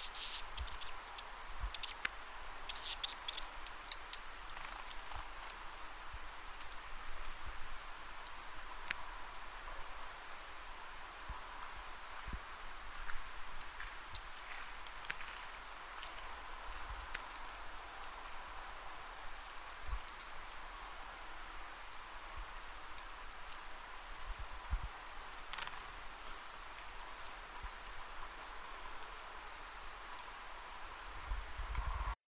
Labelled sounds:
MacGillivray's Warbler (Geothlypis tolmiei)